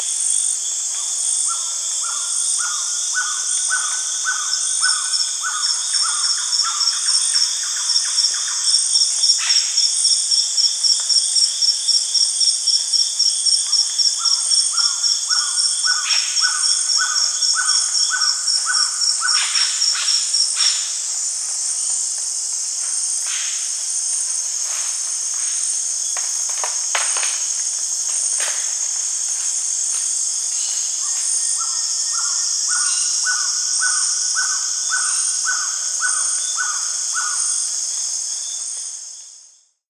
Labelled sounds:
Amazonian Trogon (Trogon ramonianus)
- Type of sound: song
- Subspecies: crissalis
- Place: Sani Lodge, Sucumbíos, Ecuador
- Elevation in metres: 240
- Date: 2019-06-02 17:00